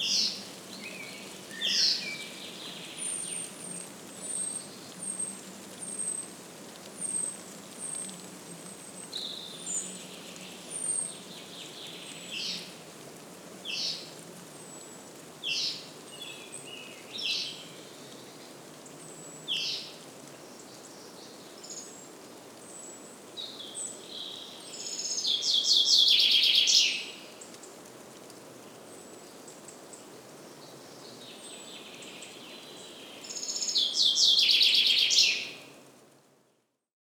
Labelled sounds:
Common Chaffinch (Fringilla coelebs)
- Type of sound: call